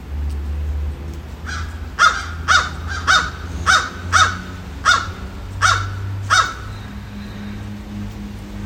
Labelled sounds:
American Crow (Corvus brachyrhynchos)
- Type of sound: call
- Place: Burlington, Chittenden County, Vermont, United States
- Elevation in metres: 70
- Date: 2021-02-09 16:13